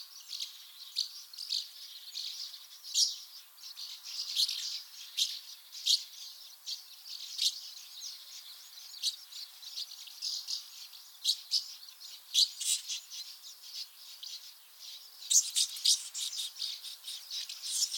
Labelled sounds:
Common House Martin (Delichon urbicum)